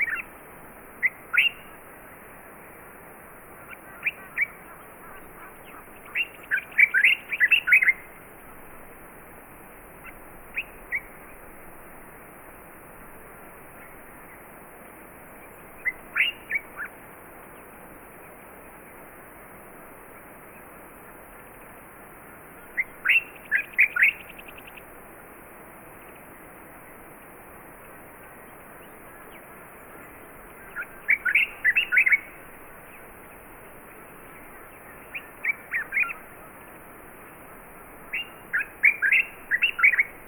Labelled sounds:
Dark-capped Bulbul (Pycnonotus tricolor)
- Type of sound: song